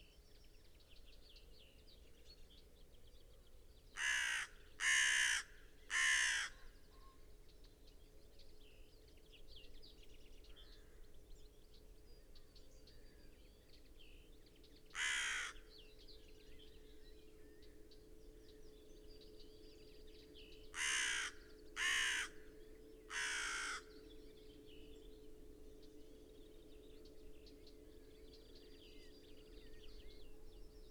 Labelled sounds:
Carrion Crow (Corvus corone)
- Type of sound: call